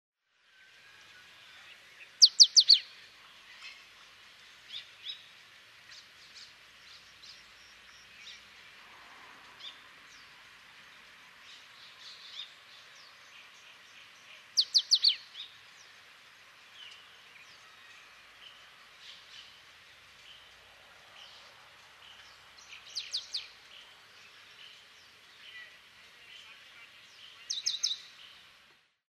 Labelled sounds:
African Pied Wagtail (Motacilla aguimp)